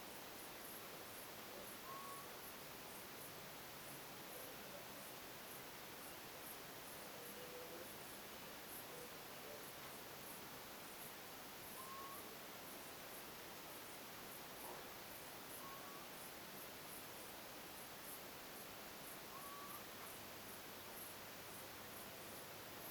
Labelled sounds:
Little Owl (Athene noctua)
- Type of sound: call